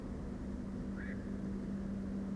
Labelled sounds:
Black-crowned Night Heron (Nycticorax nycticorax)
- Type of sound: nocturnal flight call
- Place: Saint-Junien, Haute-Vienne, Nouvelle-Aquitaine, France
- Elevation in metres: 220
- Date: 2021-10-08 01:53